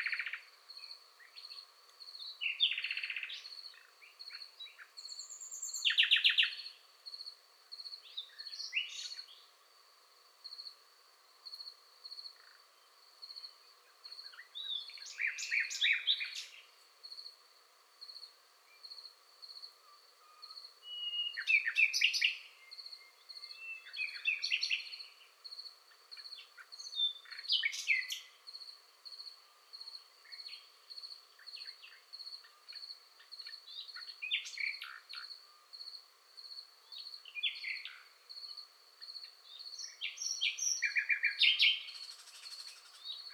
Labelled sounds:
Common Nightingale (Luscinia megarhynchos)